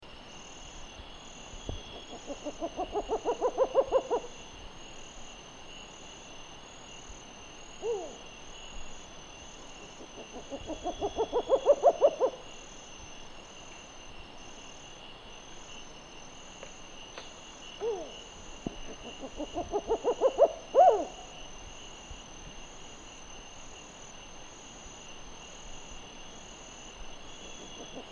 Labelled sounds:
Black-banded Owl (Strix huhula)
- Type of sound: call, song
- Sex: female, male
- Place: Três Lagoas, Mato Grosso do Sul, Brazil
- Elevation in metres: 320
- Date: 2012-08-13 20:00
- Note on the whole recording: FNJV 29423 - Casa da Floresta